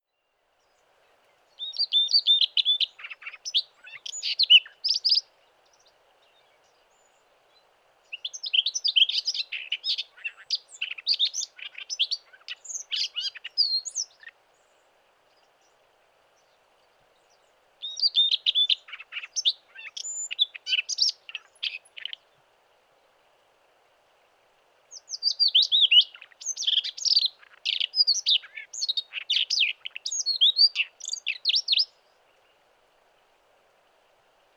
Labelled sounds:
Siberian Rubythroat (Calliope calliope)
- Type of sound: song
- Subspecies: calliope
- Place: Kvarkush Mountain, Russian Federation
- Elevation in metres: 900
- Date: 2018-07-03 22:30